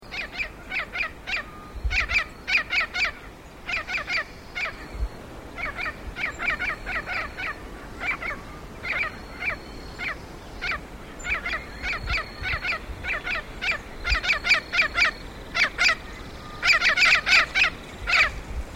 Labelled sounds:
Scaly-naped Amazon (Amazona mercenarius)
- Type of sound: flight call
- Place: Old road Cochabamba - Villa Tunari; Carrasco NP, Cochabamba, Bolivia
- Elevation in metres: 450
- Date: 1997-10-01 17:40
- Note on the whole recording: A single bird and two pairs, flying separately. Probably a type of territorial flight. At 2060 m